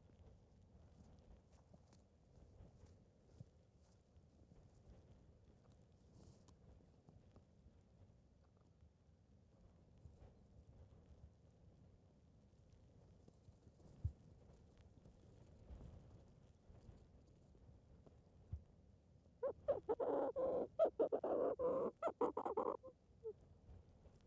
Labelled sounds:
Manx Shearwater (Puffinus puffinus)
- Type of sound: call